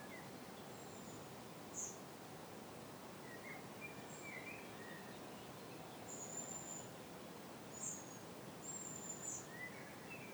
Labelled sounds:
Spotted Flycatcher (Muscicapa striata)